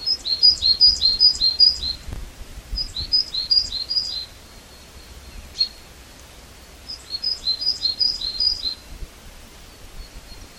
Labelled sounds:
Coal Tit (Periparus ater)
- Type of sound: song